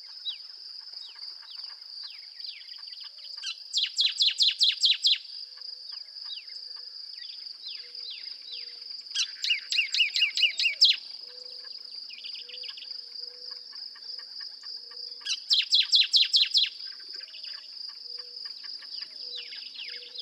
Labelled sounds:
Canyon Towhee (Melozone fusca)
- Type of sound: song